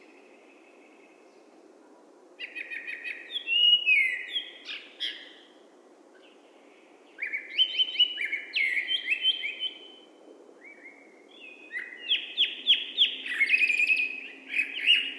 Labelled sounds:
Chinese Blackbird (Turdus mandarinus)
- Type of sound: dawn song